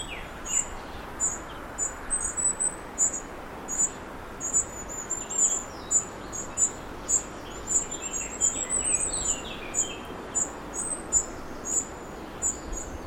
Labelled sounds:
Common Firecrest (Regulus ignicapilla)
- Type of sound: call